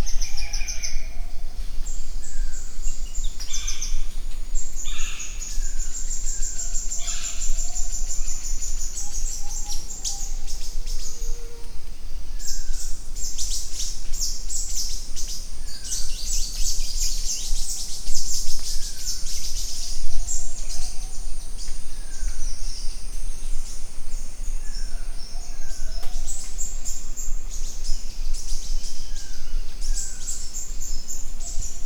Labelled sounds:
Checker-throated Stipplethroat (Epinecrophylla fulviventris)
- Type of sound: song